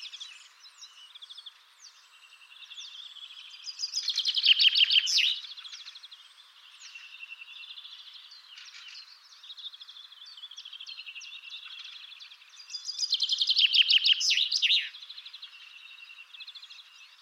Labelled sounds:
Common Chaffinch (Fringilla coelebs)
- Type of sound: song